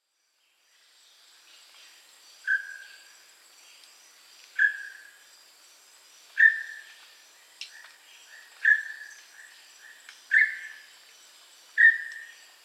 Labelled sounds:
Blue-eared Barbet (Psilopogon duvaucelii)
- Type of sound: call
- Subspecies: duvaucelii
- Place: Lower Kinabatangan River, Sabah, Borneo, Malaysia
- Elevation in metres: 20
- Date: 2015-07-22 16:00